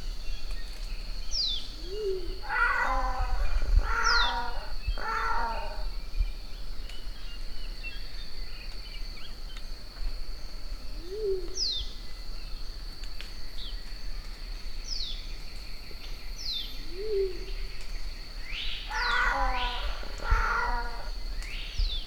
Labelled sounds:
Vogelkop Bowerbird (Amblyornis inornata)